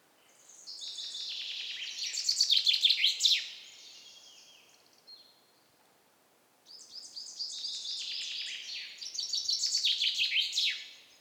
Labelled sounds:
Common Chaffinch (Fringilla coelebs)
- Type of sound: song